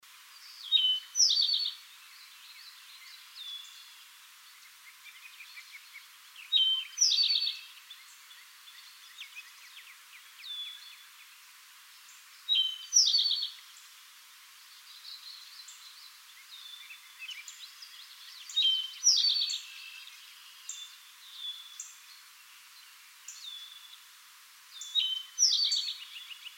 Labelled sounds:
Eastern Towhee (Pipilo erythrophthalmus)
- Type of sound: song
- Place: Draper Twin Lake Park, Oakland County, Michigan, United States
- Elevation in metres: 280
- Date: 2016-05-25 08:30